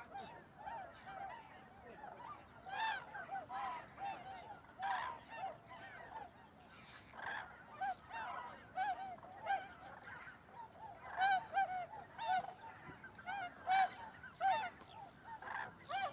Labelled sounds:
Tundra Swan (Cygnus columbianus)
- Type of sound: call